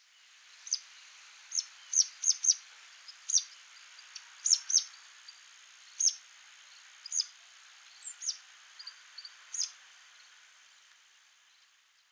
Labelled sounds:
Citrine Wagtail (Motacilla citreola)
- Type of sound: flight call
- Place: Boun Neua, Phongsali, Laos
- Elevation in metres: 950
- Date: 2020-12-10 08:15
- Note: Two birds in flight, possibly only one calling. The high-pitched tsip call at 0:07 may be Yellow-breasted Bunting, seen shortly before this recording was made